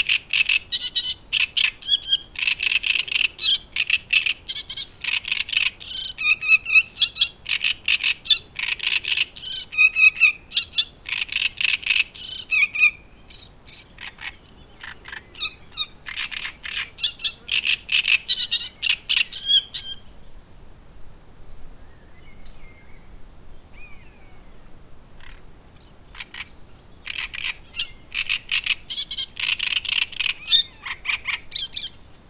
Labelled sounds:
Great Reed Warbler (Acrocephalus arundinaceus)
- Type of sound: song